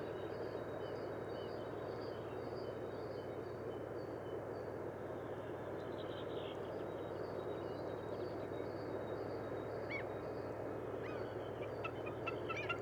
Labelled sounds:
Common Snipe (Gallinago gallinago)